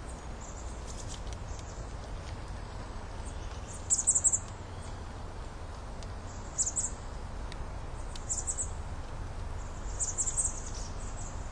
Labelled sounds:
Chestnut-backed Chickadee (Poecile rufescens)
- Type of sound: call